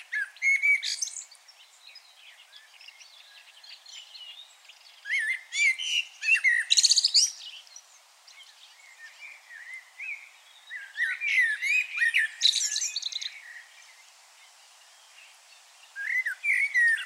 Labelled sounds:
Common Blackbird (Turdus merula)
- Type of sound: song